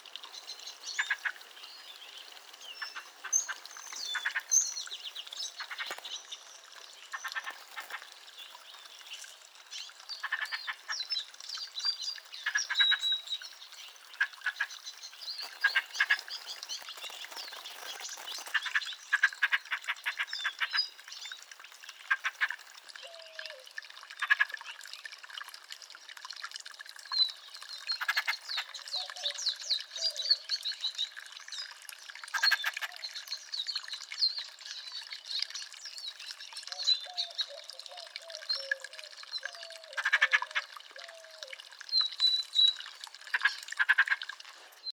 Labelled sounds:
Curve-billed Thrasher (Toxostoma curvirostre)
- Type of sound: alarm call